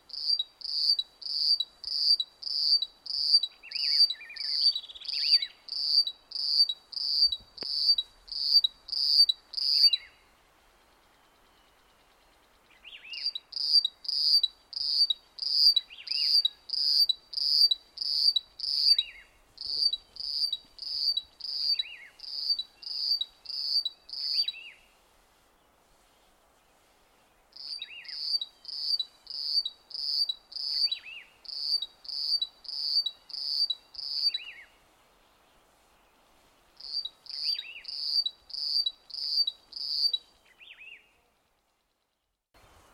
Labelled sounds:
Russet Bush Warbler (Locustella mandelli)
- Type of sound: song